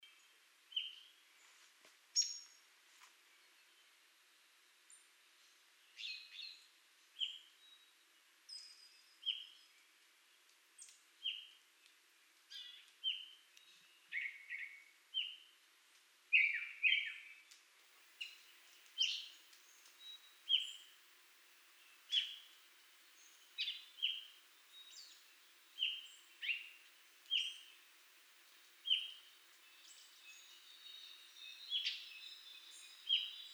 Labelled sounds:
Guatemalan Tyrannulet (Zimmerius vilissimus)
- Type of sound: call
- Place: Campamento El Triunfo, Chiapas, Mexico
- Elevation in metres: 1900
- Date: 2015-03-25 16:07
- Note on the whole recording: not seen; calling from the canopy of tall primary forest